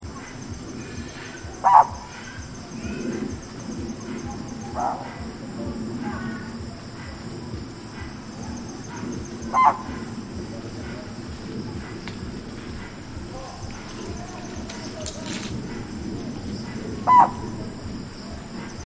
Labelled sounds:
Mantanani Scops Owl (Otus mantananensis)
- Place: Pandan Island, Honda Bay, Palawan, Philippines
- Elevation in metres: 2
- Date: 2009-04-26 19:00
- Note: aeroplane this time